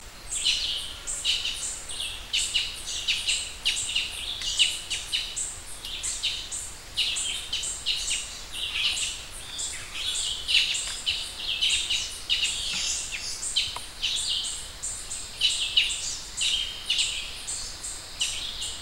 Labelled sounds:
Brazilian Tanager (Ramphocelus bresilia)
- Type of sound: call
- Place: Crasto forest, Sergipe, Brazil
- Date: 2004-02-03 10:30
- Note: ID certainty 100%. (Archiv. tape 306 side B track 4 seq. A)